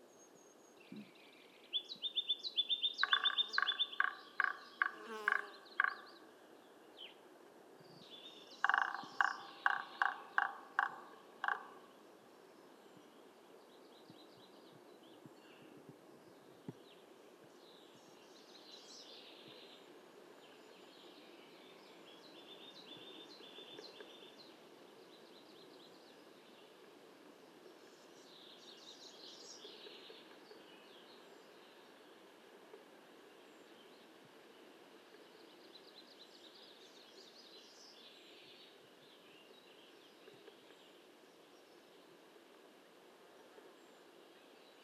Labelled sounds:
Williamson's Sapsucker (Sphyrapicus thyroideus)